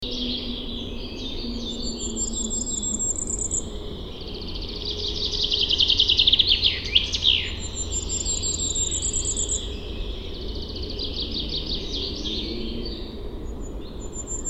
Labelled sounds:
Common Firecrest (Regulus ignicapilla)
- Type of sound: song
- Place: Årike fyris (near Uppsala), Uppsala, Uppsala län, Sweden
- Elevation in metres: 0
- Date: 2019-06-06 07:00
- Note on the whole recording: Clear calm morning with a nice 20C in the air. Bird very active today again as it has been since discovery last weekend. Singing constantly near parking at Lilla Djurgården